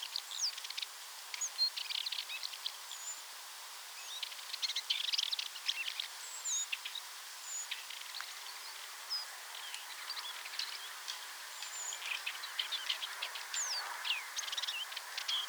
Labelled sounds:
Dartford Warbler (Curruca undata)